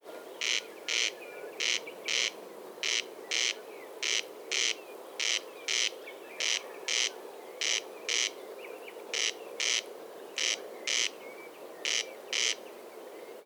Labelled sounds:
Corn Crake (Crex crex)
- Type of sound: song
- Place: Wetteraukreis (near Niddatal), Darmstadt, Hessen, Germany
- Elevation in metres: 120
- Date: 2022-05-25 21:30